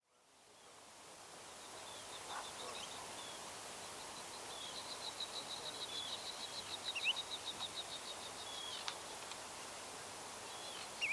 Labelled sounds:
Spotted Redshank (Tringa erythropus)
- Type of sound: call, flight call
- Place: Robertsfors Ö, Robertsfors Municipality, Västerbottens län, Sweden
- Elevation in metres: 0
- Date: 2022-07-30 21:30
- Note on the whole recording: Passive recording with Audiomoth 1.2/Clippy Mic